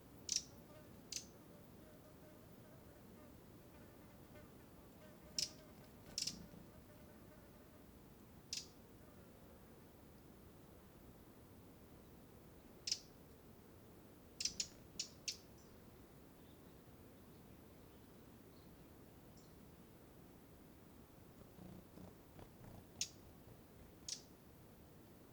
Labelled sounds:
Eurasian Wren (Troglodytes troglodytes)
- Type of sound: call
- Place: Córdoba, Córdoba, Andalucía, Spain
- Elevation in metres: 500
- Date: 2020-09-27 19:00
- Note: Recorded this bird last Sunday at around 7pm. Could it be a Long-tailed Tit? Not sure though. Cheers!